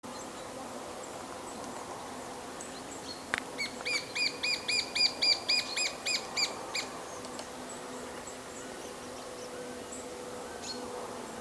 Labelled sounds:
Lesser Spotted Woodpecker (Dryobates minor)
- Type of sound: call
- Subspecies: minor
- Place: Novokhopyorsky District, Voronezhskaya oblast, Russian Federation
- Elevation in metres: 80
- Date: 2014-08-18 06:30